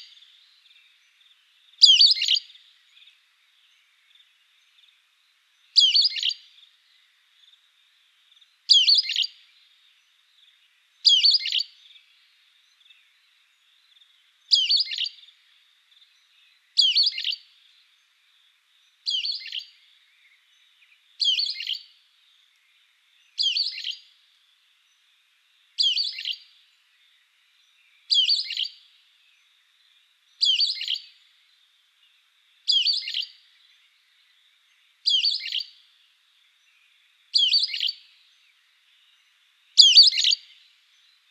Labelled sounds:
Sulphur-bellied Flycatcher (Myiodynastes luteiventris)
- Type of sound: dawn song